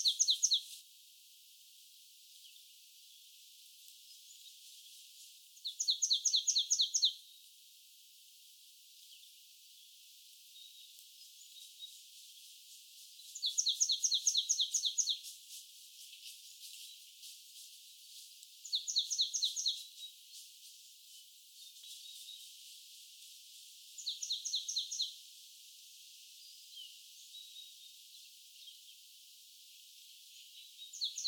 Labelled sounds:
Marsh Tit (Poecile palustris)
- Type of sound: song